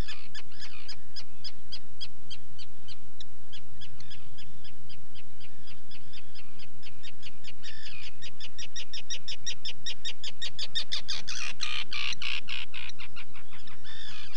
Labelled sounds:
Common Tern (Sterna hirundo)
- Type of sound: flight call